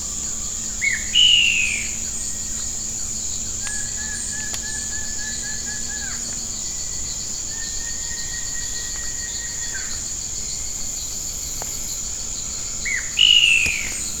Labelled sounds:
Riparian Antbird (Cercomacroides fuscicauda)
- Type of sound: song